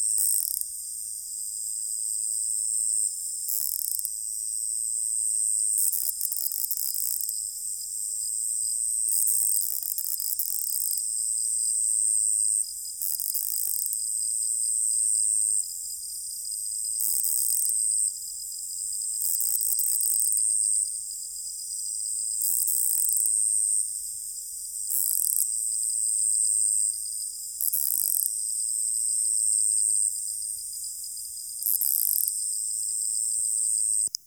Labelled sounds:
Pacific Ducetia (Ducetia japonica)
- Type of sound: calling song